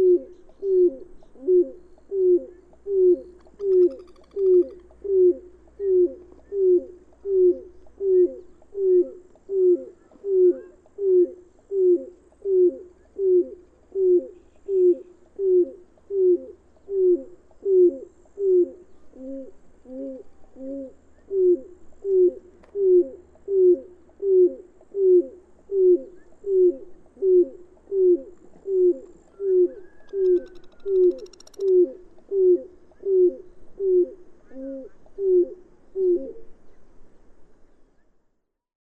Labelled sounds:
Grey Crowned Crane (Balearica regulorum)
- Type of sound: call